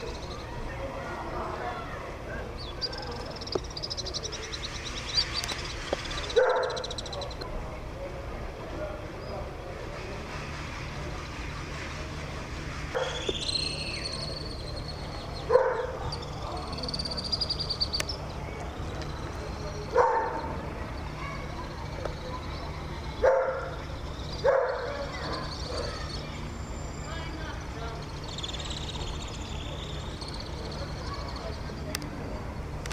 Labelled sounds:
Alpine Swift (Tachymarptis melba)
- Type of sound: flight call
- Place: Constantine, Algeria
- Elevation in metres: 950
- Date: 2018-08-23 18:30
- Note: They come in late afternoon in large noisy flocks over both the gorge and the city, the sound of them in flight is very striking here